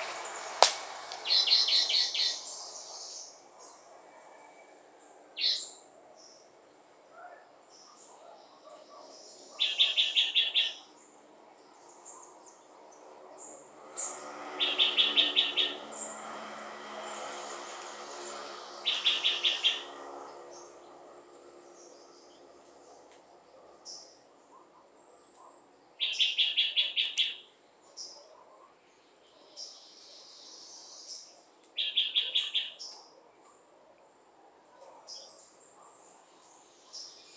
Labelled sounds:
San Andres Vireo (Vireo caribaeus)